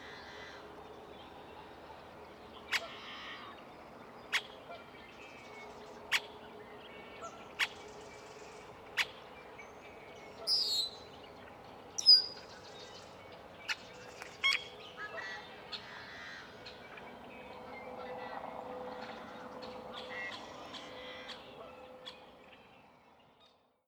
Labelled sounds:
Red-winged Blackbird (Agelaius phoeniceus)